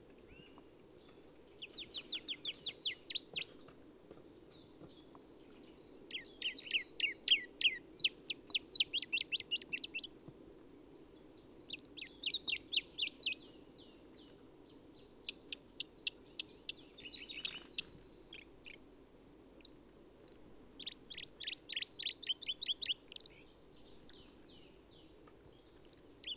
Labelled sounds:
Dusky Warbler (Phylloscopus fuscatus)
- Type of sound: song